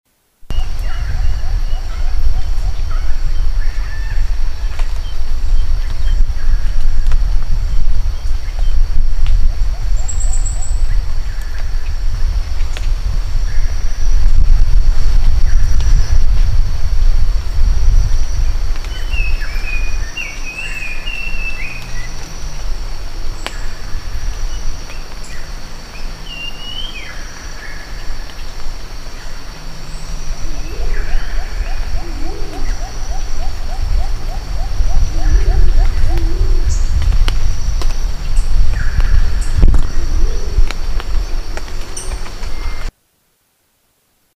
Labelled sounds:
Amboyna Cuckoo-Dove (Macropygia amboinensis)
- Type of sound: song
- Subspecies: amboinensis
- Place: Seram, Indonesia